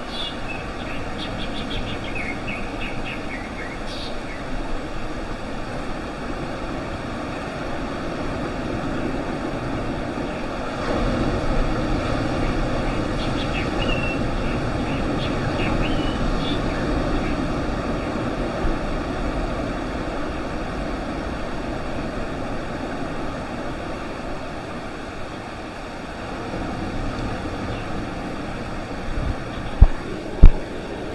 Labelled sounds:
Northern Marquesan Reed Warbler (Acrocephalus percernis)
- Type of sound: song